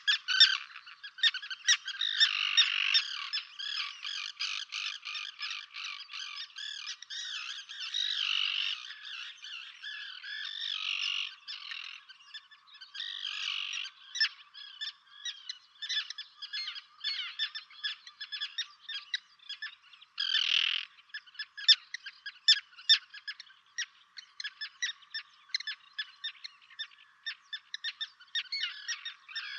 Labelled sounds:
Common Tern (Sterna hirundo)
- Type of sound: call